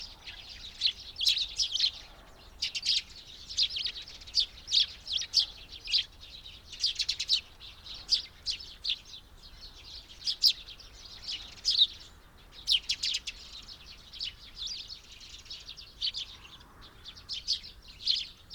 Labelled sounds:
Eurasian Tree Sparrow (Passer montanus)
- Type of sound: call
- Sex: female, male
- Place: Ryedale District (near West Lutton), North Yorkshire, England, United Kingdom
- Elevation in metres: 90
- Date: 2014-01-11 08:05
- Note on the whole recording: Small flock of tree sparrow ... unfiltered ... binaural dummy head ... time edit from 1hr 10min recording ... 6 of 9